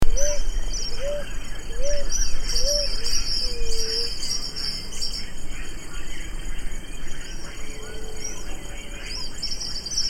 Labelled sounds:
Ruddy Ground Dove (Columbina talpacoti)
- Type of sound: song
- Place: Reserva Ecológica de Guapi Açu (REGUA), RJ, Brazil
- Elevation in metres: 30
- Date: 2014-09-10 06:30